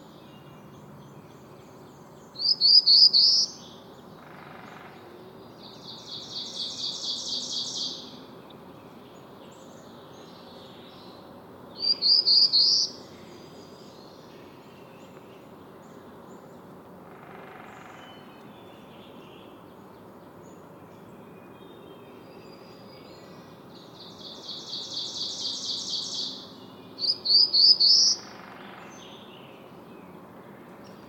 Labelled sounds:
Black-throated Blue Warbler (Setophaga caerulescens)
- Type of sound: song